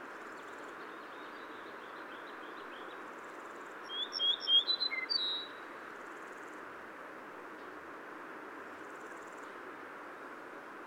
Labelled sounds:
Ortolan Bunting (Emberiza hortulana)
- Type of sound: song